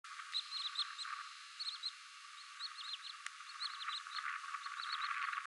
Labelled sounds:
Wood Sandpiper (Tringa glareola)
- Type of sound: flight call
- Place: Tugu, Kota Semarang, Jawa Tengah, Indonesia
- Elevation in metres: 0
- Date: 2006-08-16 09:00
- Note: Filtered below 1000 Hz